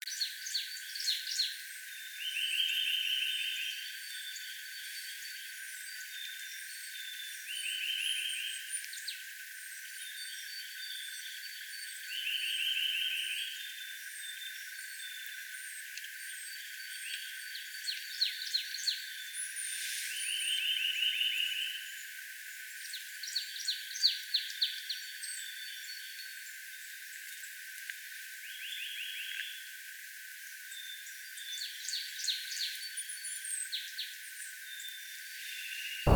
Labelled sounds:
Eurasian Nuthatch (Sitta europaea)
- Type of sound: call
- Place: Cheboksary, gorod Cheboksary, Республика Чувашская - Чувашия, Russian Federation
- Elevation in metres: 190
- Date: 2014-03-24 16:00